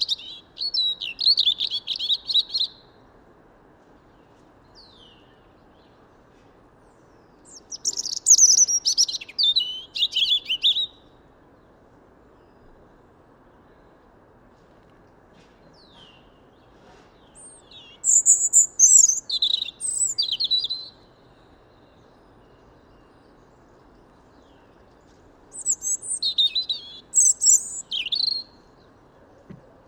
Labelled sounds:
European Robin (Erithacus rubecula)
- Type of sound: song